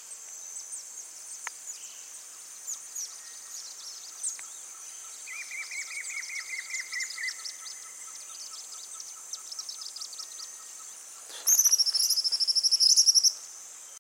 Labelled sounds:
Band-rumped Swift (Chaetura spinicaudus)
- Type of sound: call